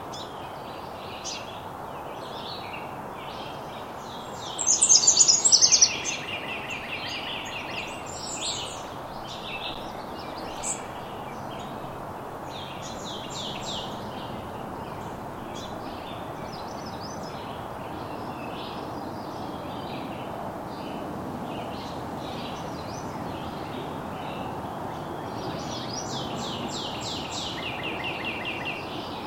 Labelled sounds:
Nashville Warbler (Leiothlypis ruficapilla)
- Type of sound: song